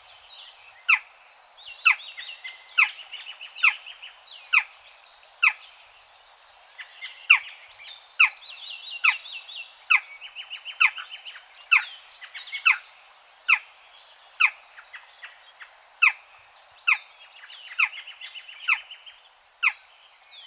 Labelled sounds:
Junin Tapaculo (Scytalopus gettyae)
- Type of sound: song